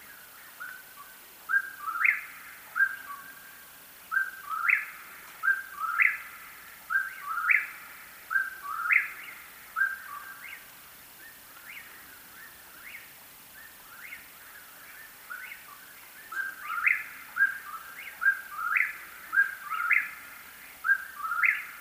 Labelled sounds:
Eastern Whip-poor-will (Antrostomus vociferus)